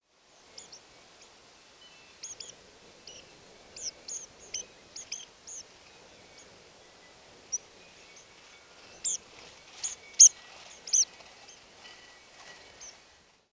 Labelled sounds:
Tree Pipit (Anthus trivialis)
- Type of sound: flight call
- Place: Le Claux, Cantal, Auvergne-Rhône-Alpes, France
- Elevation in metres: 1500
- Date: 2020-09-06 08:20